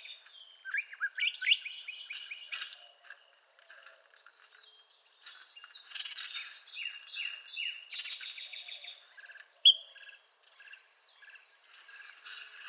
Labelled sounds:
Streak-backed Oriole (Icterus pustulatus)
- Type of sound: call